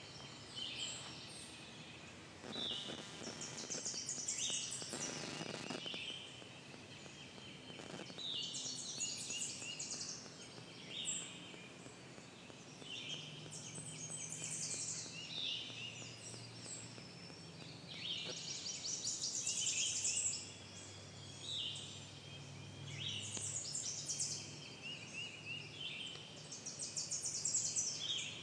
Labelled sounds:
Tennessee Warbler (Leiothlypis peregrina)
- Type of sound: song